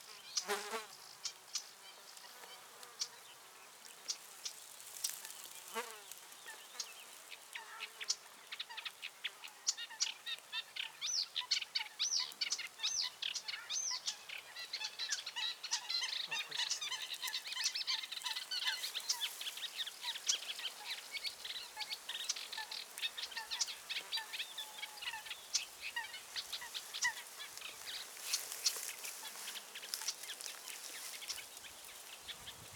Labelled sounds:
Sedge Warbler (Acrocephalus schoenobaenus)
- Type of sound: call